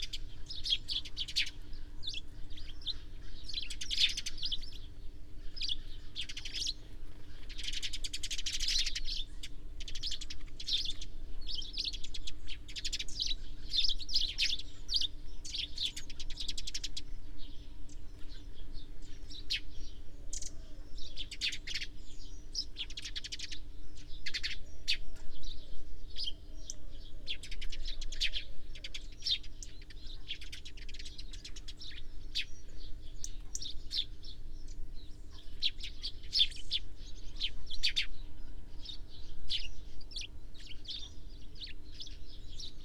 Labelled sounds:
Eurasian Tree Sparrow (Passer montanus)
- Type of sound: call